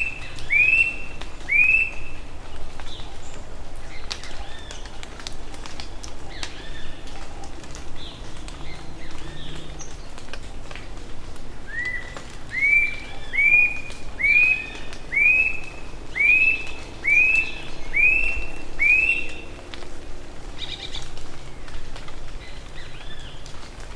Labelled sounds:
Grey-hooded Attila (Attila rufus)
- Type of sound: song